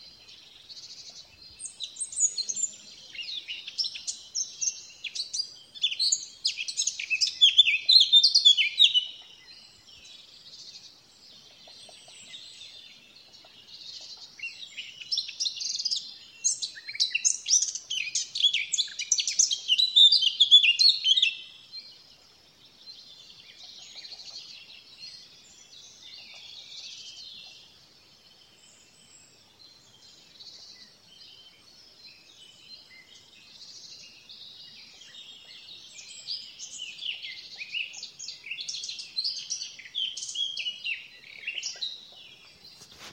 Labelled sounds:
Eurasian Blackcap (Sylvia atricapilla)